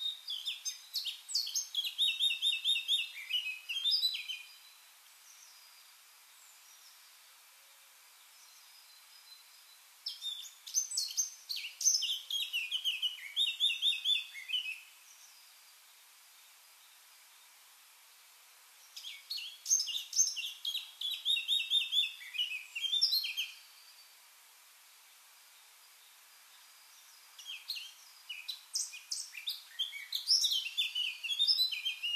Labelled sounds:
Eurasian Blackcap (Sylvia atricapilla)
- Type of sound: song